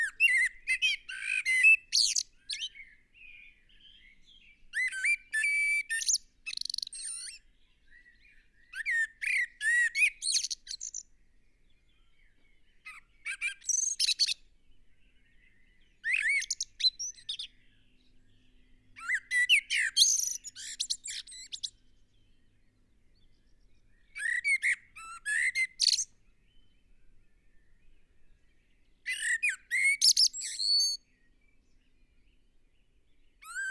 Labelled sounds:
Common Blackbird (Turdus merula)
- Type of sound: song
- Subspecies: merula
- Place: Ryedale District (near Helperthorpe), North Yorkshire, England, United Kingdom
- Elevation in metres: 80
- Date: 2018-04-12 04:31